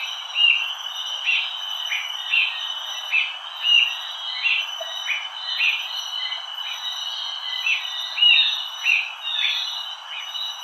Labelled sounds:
Cinereous Bulbul (Hemixos cinereus)
- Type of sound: call
- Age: adult
- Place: Chek Jawa, Pulau Ubin, Singapore
- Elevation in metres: 20
- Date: 2023-04-24 10:30